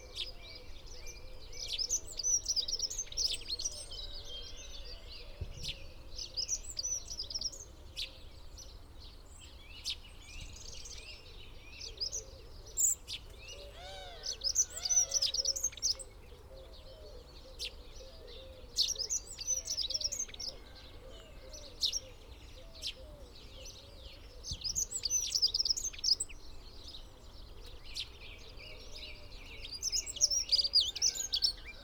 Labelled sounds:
Dunnock (Prunella modularis)
- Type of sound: song